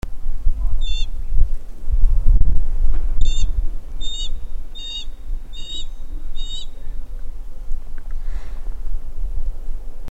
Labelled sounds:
Harris's Hawk (Parabuteo unicinctus)
- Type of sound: flight call
- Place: North of Olmos, Peru
- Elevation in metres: 400
- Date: 2008-11-06 11:35